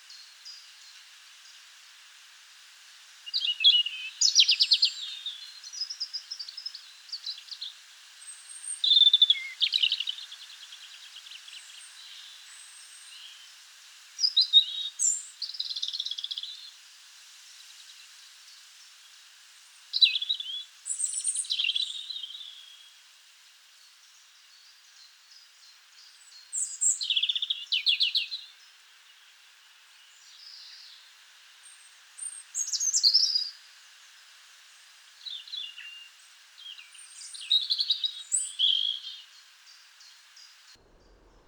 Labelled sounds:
European Robin (Erithacus rubecula)
- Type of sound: song